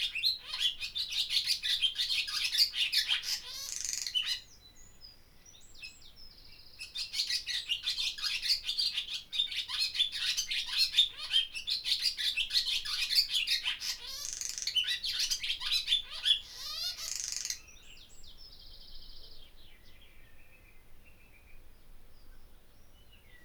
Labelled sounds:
Barn Swallow (Hirundo rustica)
- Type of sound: song